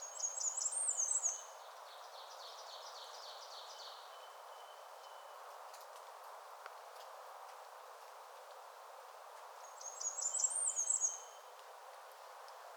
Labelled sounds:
Blackburnian Warbler (Setophaga fusca)
- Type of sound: song